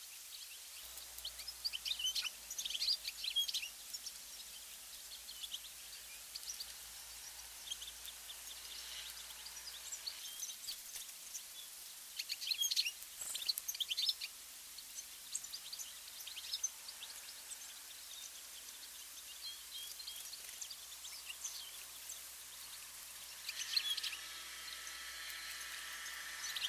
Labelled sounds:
European Goldfinch (Carduelis carduelis)